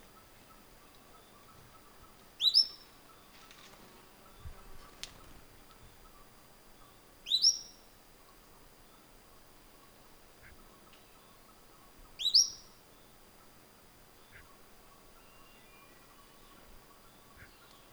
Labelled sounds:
Cordilleran Flycatcher (Empidonax occidentalis)
- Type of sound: song